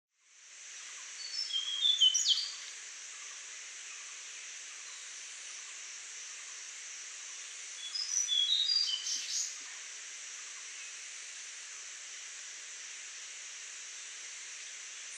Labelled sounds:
Pale-chinned Blue Flycatcher (Cyornis poliogenys)
- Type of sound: song
- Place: River side, Nameri National Park, Assam, India
- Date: 2018-04-07 08:00